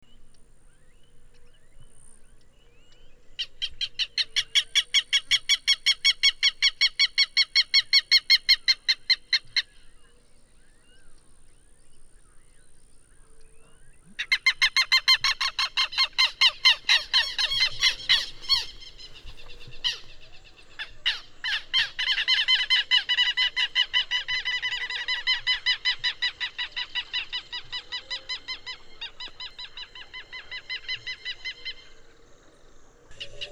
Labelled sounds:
Southern Lapwing (Vanellus chilensis)
- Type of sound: call
- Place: Munoz, Apure, Venezuela
- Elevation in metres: 80
- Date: 2009-02-23 16:00